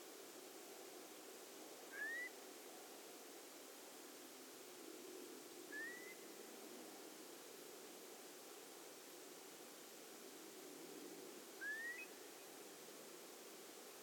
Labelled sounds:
Eurasian Curlew (Numenius arquata)
- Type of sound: flight call
- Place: Orp-Jauche, Brabant Wallon, Wallonie, Belgium
- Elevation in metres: 100
- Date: 2021-09-02 01:50